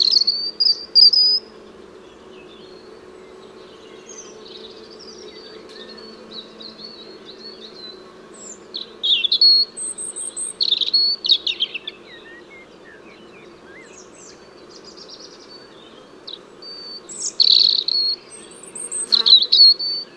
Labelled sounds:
European Robin (Erithacus rubecula)
- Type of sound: song